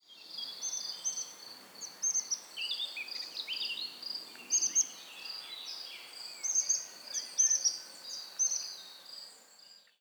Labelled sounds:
European Crested Tit (Lophophanes cristatus)
- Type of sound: song
- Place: Lisle-sur-Tarn, Tarn, Occitanie, France
- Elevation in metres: 260
- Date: 2017-05-13 19:30
- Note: SAme bird as XC385877. High-pass filter (1000Hz, 12dB)